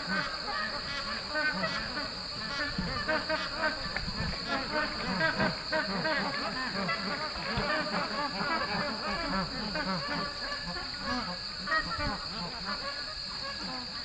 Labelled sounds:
Magpie Goose (Anseranas semipalmata)
- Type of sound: call